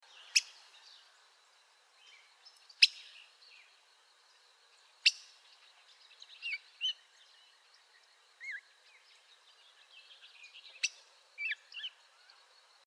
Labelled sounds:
Black-headed Grosbeak (Pheucticus melanocephalus)
- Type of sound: call, subsong
- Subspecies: melanocephalus
- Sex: male
- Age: juvenile
- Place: Leslie Canyon National Wildlife Refuge, Cochise County, Arizona, United States
- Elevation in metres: 1400
- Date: 2022-09-12 07:55
- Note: subcalls and a few phrases of presumed subsong from a bird that was not an adult male and looked to me like a hatch-year bird; I checked "juvenile" but this is a migrant so old enough to be on the move